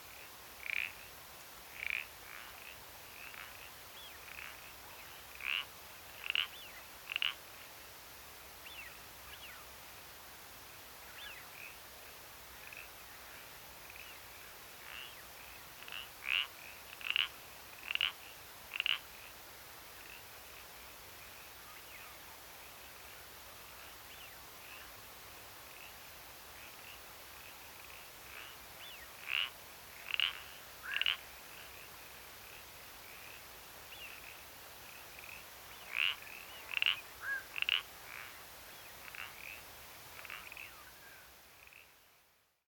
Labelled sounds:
Iberian parsley frog (Pelodytes ibericus)
- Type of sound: advertisement call